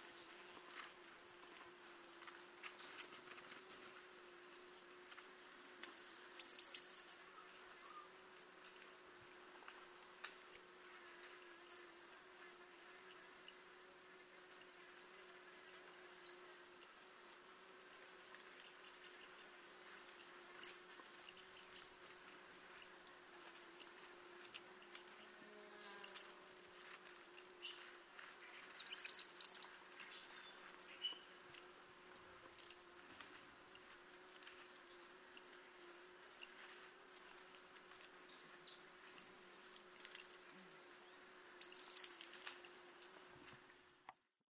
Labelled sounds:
Bluish Flowerpiercer (Diglossa caerulescens)